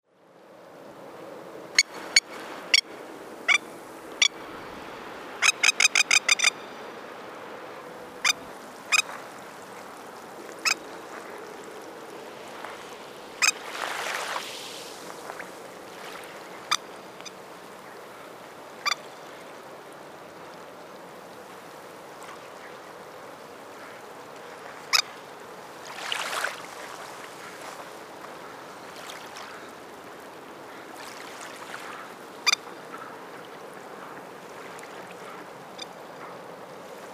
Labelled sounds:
Masked Lapwing (Vanellus miles)
- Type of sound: call
- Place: Cairns, Queensland, Australia
- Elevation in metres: 0
- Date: 2015-08-10 05:00